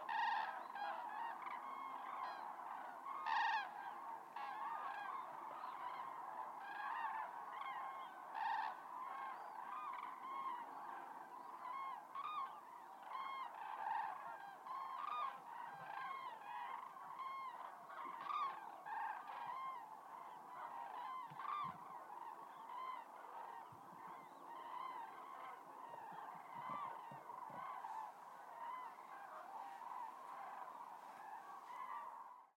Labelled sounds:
Common Crane (Grus grus)